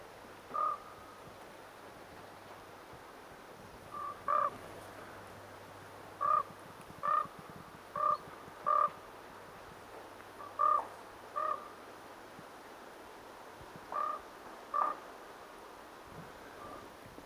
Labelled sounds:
Northern Raven (Corvus corax)
- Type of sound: flight call
- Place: Jastarnia, Puck County, Pomeranian Voivodeship, Poland
- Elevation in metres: 0
- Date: 2021-11-12 10:30